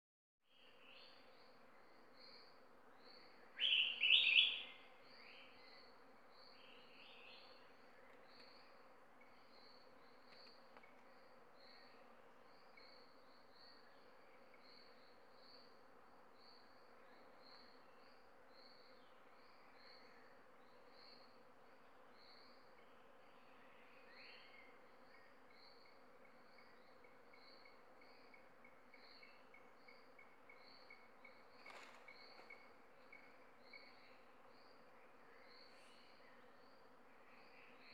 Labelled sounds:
Araripe Manakin (Antilophia bokermanni)
- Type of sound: song
- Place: Fonte da Água Fria, Crato, Ceará, Brazil
- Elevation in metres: 750
- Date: 2018-11-19 14:30